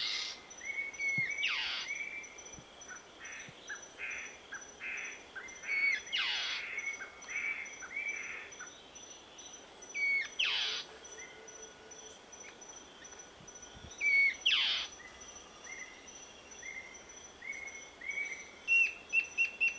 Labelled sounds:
Spix's Warbling Antbird (Hypocnemis striata)